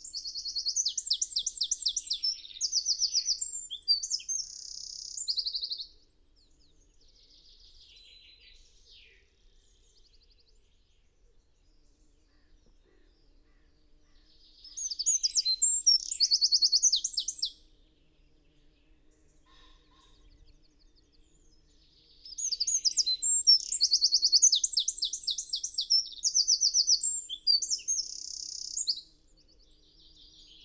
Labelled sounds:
Eurasian Wren (Troglodytes troglodytes)
- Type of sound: song